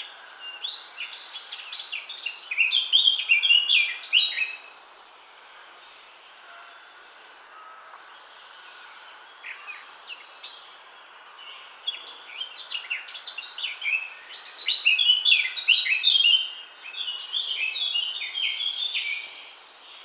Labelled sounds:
Hawfinch (Coccothraustes coccothraustes)